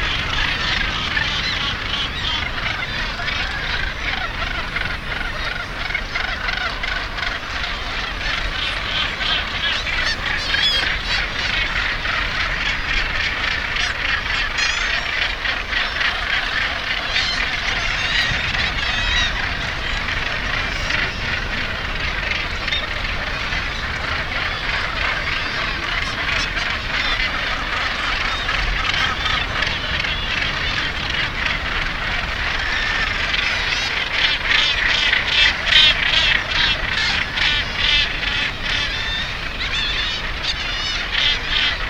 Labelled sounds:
Northern Gannet (Morus bassanus)